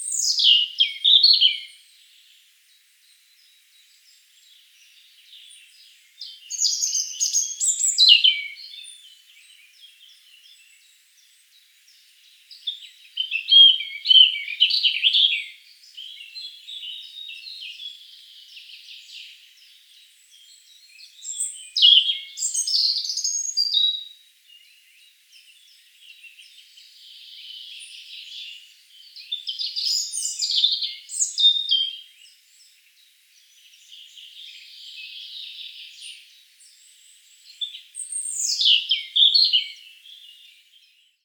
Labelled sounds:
European Robin (Erithacus rubecula)
- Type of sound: song